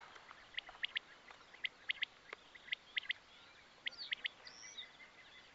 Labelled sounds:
Common Quail (Coturnix coturnix)
- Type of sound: song
- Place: Poretskiy rayon, Chuvashia, Russian Federation
- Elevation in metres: 80
- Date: 2013-06-09 11:30